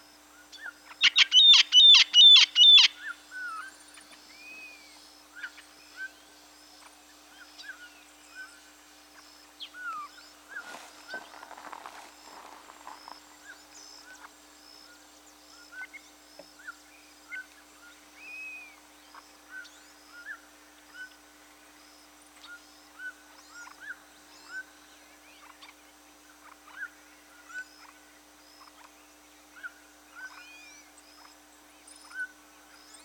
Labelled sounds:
Red-fan Parrot (Deroptyus accipitrinus)
- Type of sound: call